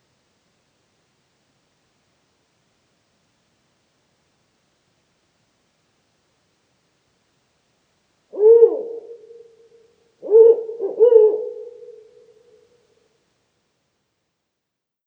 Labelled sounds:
Ural Owl (Strix uralensis)
- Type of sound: song